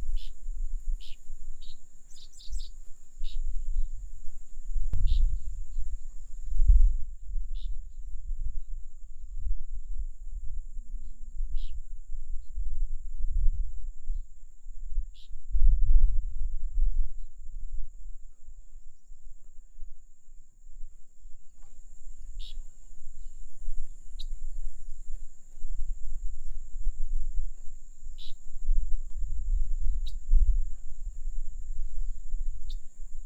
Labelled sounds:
Dickcissel (Spiza americana)
- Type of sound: song